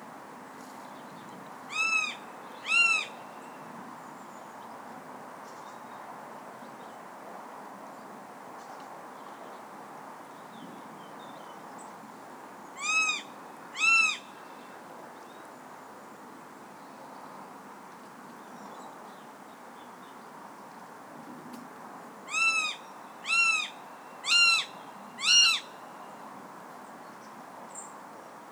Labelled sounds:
Common Buzzard (Buteo buteo)
- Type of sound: call
- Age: juvenile
- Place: near Hessay, York, England, United Kingdom
- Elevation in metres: 20
- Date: 2023-10-29 14:00